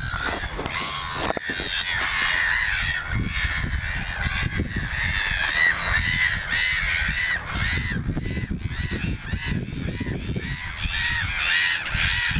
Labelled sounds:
Grey-headed Gull (Chroicocephalus cirrocephalus)
- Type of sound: call